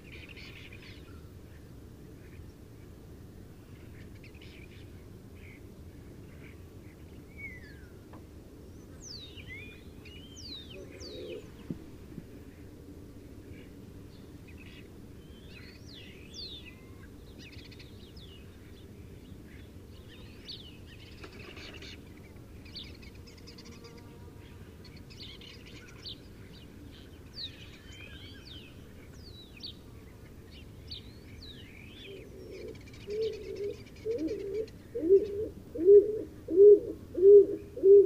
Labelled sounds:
Stock Dove (Columba oenas)
- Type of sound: song